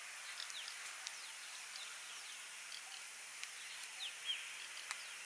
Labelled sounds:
Eversmann's Redstart (Phoenicurus erythronotus)
- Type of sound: call
- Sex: female
- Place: Dineke, Tarn Taran, Punjab, India
- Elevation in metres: 200
- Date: 2019-02-09 17:00
- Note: 1st-winter female. First record for Punjab. Paper in press for Indian Birds. Audio extracted from video clip. Normalised with noise reduction using Audacity